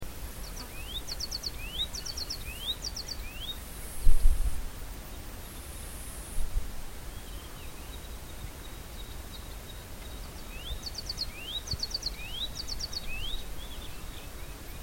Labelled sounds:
Golden-breasted Bunting (Emberiza flaviventris)
- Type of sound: song
- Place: Graaff-Reinet, Western District, Eastern Cape, South Africa
- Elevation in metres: 1300
- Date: 2015-12-03 15:00